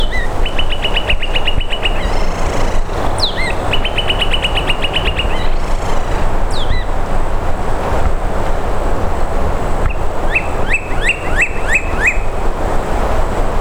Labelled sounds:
Northern Cardinal (Cardinalis cardinalis)
- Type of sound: call, song, Wind blowing the palmetto fronds, pine trees, and dry leaves
- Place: Osteen, Volusia County, Florida, United States
- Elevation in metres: 10
- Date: 2023-01-25 10:00